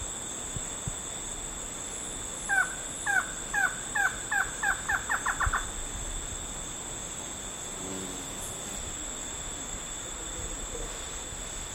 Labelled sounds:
Northern Slaty Antshrike (Thamnophilus punctatus)
- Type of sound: song